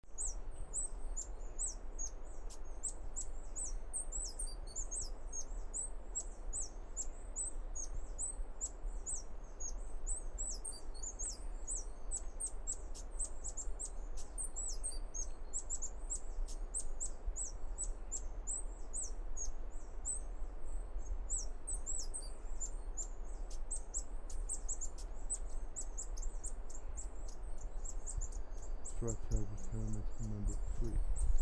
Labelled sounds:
Stripe-throated Hermit (Phaethornis striigularis)
- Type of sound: song
- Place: Mindo, Pichincha, Ecuador
- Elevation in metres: 1500
- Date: 2006-05-10 10:30